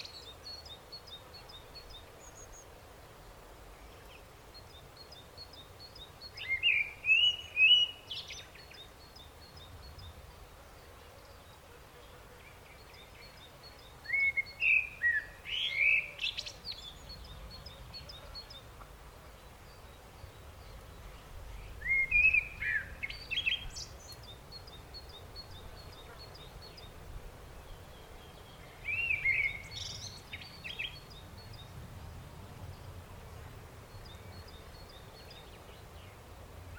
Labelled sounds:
Common Blackbird (Turdus merula)